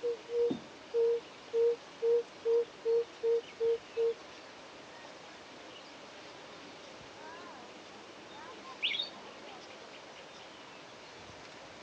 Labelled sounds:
Blue-spotted Wood Dove (Turtur afer)
- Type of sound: song